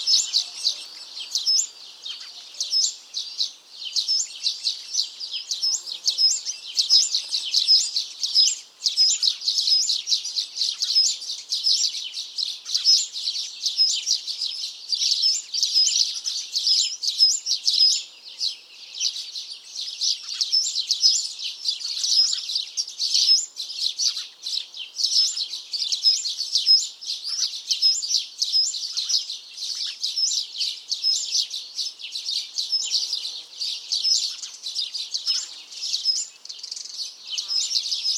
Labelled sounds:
Spanish Sparrow (Passer hispaniolensis)